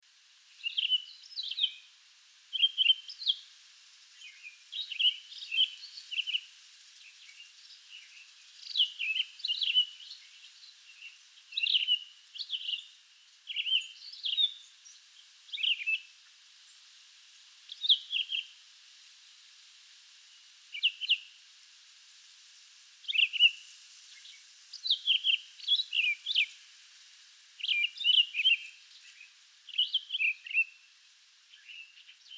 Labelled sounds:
Townsend's Solitaire (Myadestes townsendi)
- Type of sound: song
- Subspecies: townsendi
- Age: adult
- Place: Silver Creek, Cave Creek Canyon, Cochise County, Arizona, United States
- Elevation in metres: 1500
- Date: 2022-10-27 08:22
- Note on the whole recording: not seen; from a grove of junipers and sycamores; migrant or wintering individuals; some wind in the trees; different from any recorded before; another one singing off to the side